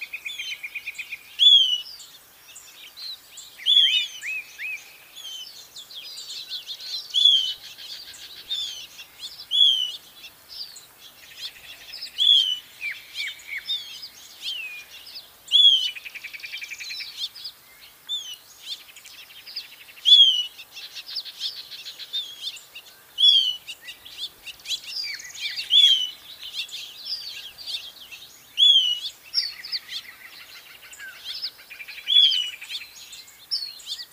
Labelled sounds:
Say's Phoebe (Sayornis saya)